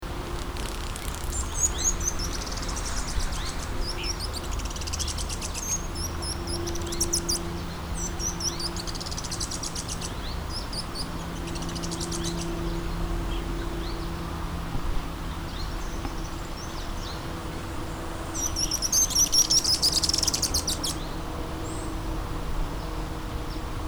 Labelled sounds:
Black-tailed Trainbearer (Lesbia victoriae)
- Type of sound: song
- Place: Cotopaxi NP, Pichincha, Ecuador
- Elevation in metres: 3000
- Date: 2008-10-21 6:00